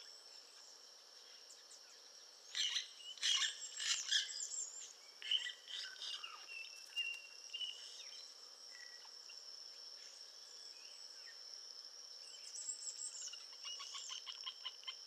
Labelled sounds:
Yellow-rumped Cacique (Cacicus cela)